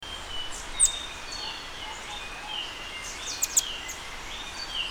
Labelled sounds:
Emerald Tanager (Tangara florida)
- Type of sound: call
- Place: Quebrada Gonzalez, Braulio Carrillo NP, Limon, Costa Rica
- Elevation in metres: 450
- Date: 2011-02-10 09:00
- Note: call from a single bird in a large mixed flock